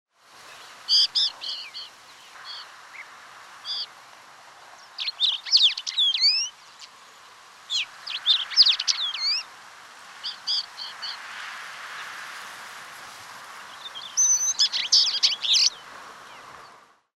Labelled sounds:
Shaft-tailed Whydah (Vidua regia)
- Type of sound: song
- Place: Etosha National Park, Namibia
- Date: 2016-11-15 7:30